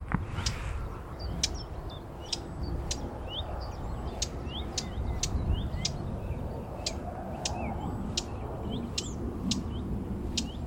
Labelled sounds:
Lesser Whitethroat (Curruca curruca)
- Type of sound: alarm call
- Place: Berlin, Berlin, Germany
- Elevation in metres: 70
- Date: 2010-04-25 00:00